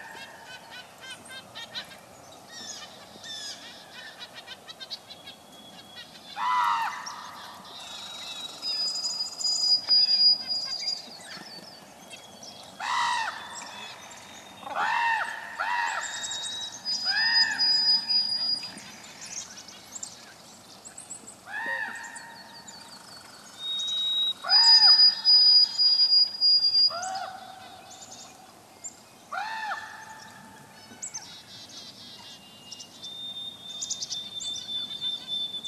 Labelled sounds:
Northern Raven (Corvus corax)